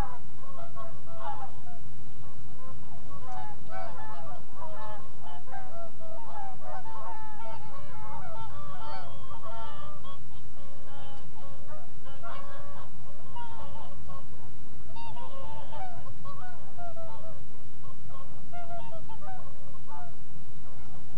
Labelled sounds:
Whooper Swan (Cygnus cygnus)
- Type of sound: nocturnal flight call